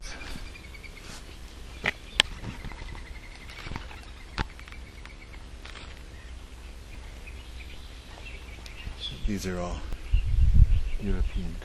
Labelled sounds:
Little Grebe (Tachybaptus ruficollis)
- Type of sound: call
- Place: Hula Valley Nature Preserve, HaZafon, Israel
- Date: 2011-04-21 9:30